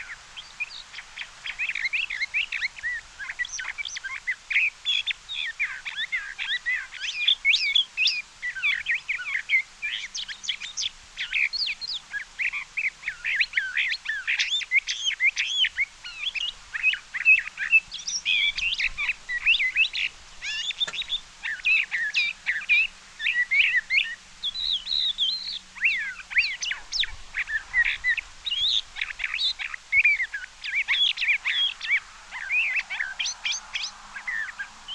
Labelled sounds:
Bendire's Thrasher (Toxostoma bendirei)
- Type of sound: song